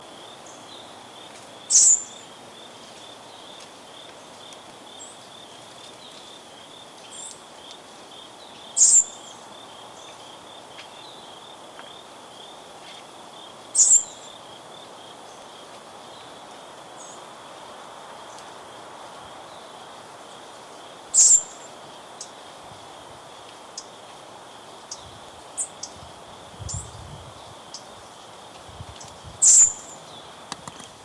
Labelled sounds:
Golden-browed Warbler (Basileuterus belli)
- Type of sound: call
- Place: Cerro San Felipe (La Cumbre), Oaxaca, Mexico
- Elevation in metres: 2600
- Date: 2001-03-11 16:00
- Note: ID certainty 100%. (Archiv. tape 121 side B track 28 seq. A)